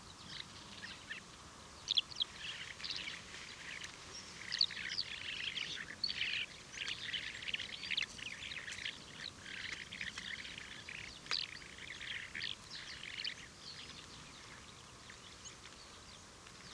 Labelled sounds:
Calandra Lark (Melanocorypha calandra)
- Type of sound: call, flight call
- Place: Arrondissement d'Arles (near Saint-Martin-de-Crau), Bouches-du-Rhone, Provence-Alpes-Côte d'Azur, France
- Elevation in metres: 20
- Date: 2022-11-13 09:00